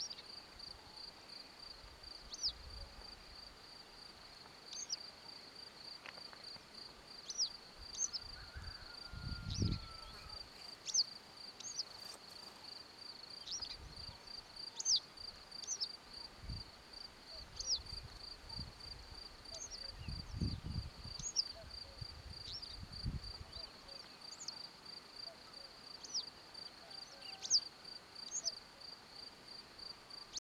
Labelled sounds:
Western Yellow Wagtail (Motacilla flava)
- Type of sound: call